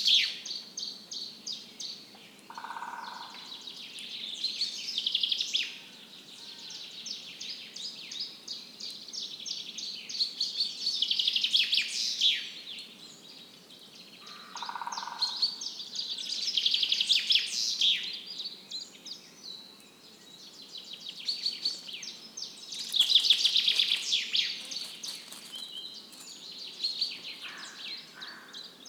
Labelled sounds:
Common Chaffinch (Fringilla coelebs)
- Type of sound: song